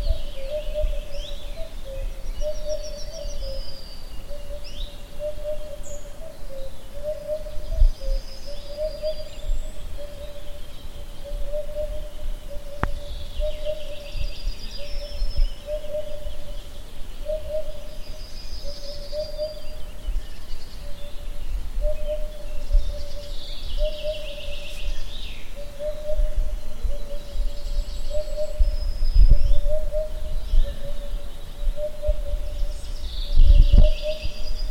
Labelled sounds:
Eurasian Hoopoe (Upupa epops)